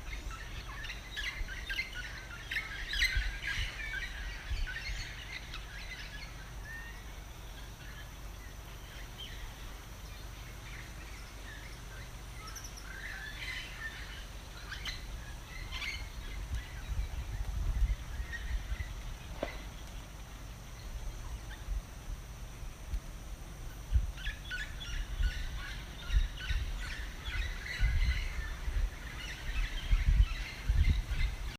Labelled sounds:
Red-lored Amazon (Amazona autumnalis)
- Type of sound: call